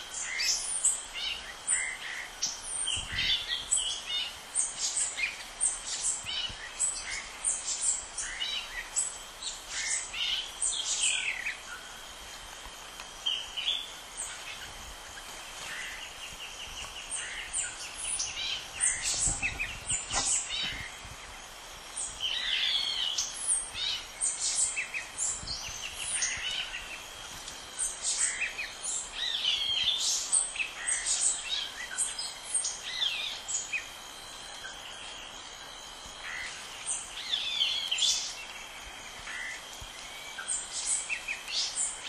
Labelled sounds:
Violaceous Euphonia (Euphonia violacea)
- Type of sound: song